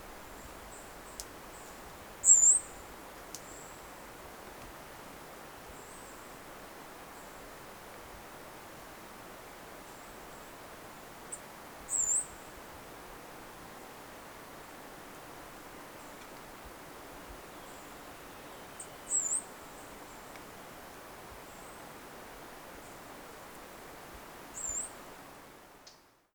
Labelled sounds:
Madeira Firecrest (Regulus madeirensis)
- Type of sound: call